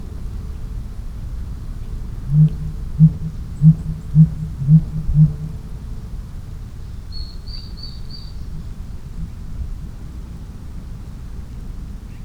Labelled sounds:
Sooty Grouse (Dendragapus fuliginosus)
- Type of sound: song
- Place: Comox-Strathcona C (near Quathiaski Cove), Comox Valley, British Columbia, Canada
- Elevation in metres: 1300
- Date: 2019-07-13 17:10